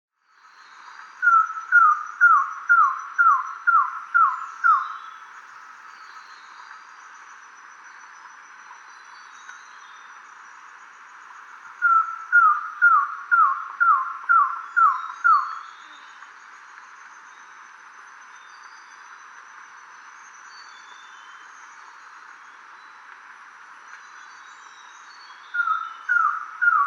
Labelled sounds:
Red-headed Trogon (Harpactes erythrocephalus)
- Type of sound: song
- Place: Base of Old road to Fraser's Hill. The Gap, Pahang, Malaysia
- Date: 2014-05-27 07:30